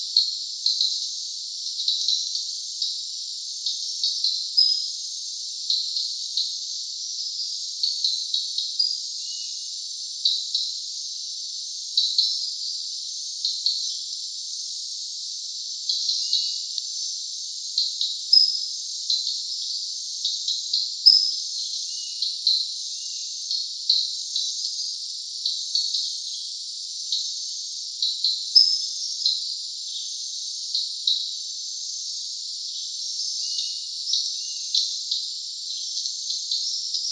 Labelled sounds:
Siberian Blue Robin (Larvivora cyane)
- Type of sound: duet, song, subsong
- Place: Rifle Range Link, CCNR, Singapore
- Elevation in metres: 50
- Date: 2022-10-13 07:41